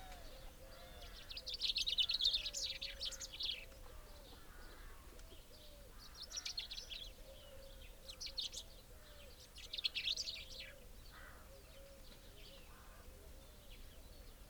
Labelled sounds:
Common Chaffinch (Fringilla coelebs)
- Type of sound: subsong